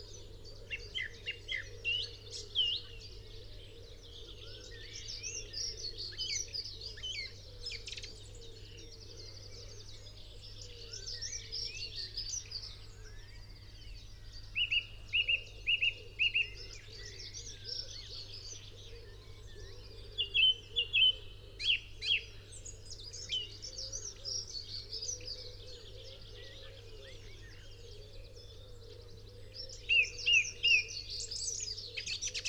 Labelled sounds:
Song Thrush (Turdus philomelos)
- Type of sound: song